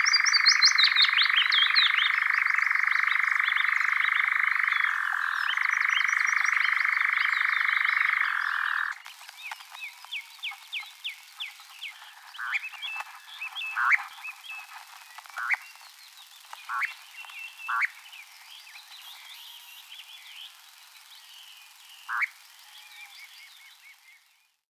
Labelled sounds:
European Nightjar (Caprimulgus europaeus)